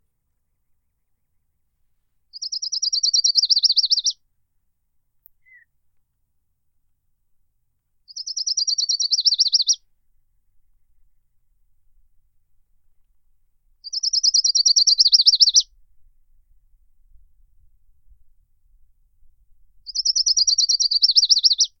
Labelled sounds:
Lucy's Warbler (Leiothlypis luciae)
- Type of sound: song
- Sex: male
- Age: adult
- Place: Whitehouse Road, Green Valley, Pima County, Arizona, United States
- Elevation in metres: 1200
- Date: 2019-04-04 07:30
- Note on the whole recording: Arid scrubland Tascam Dr-05 Audacity